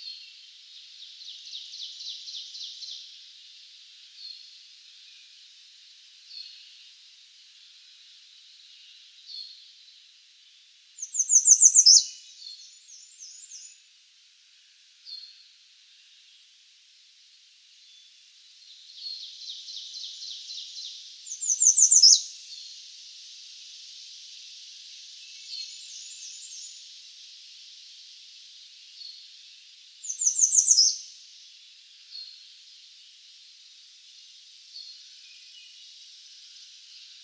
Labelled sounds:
American Redstart (Setophaga ruticilla)
- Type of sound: song